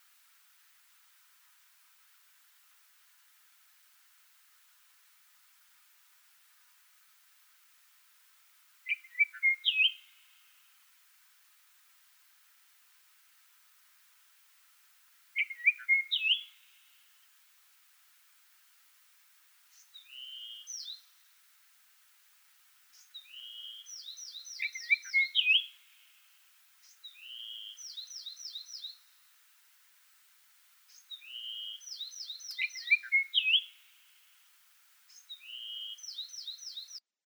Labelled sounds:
Scott's Oriole (Icterus parisorum)
- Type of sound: song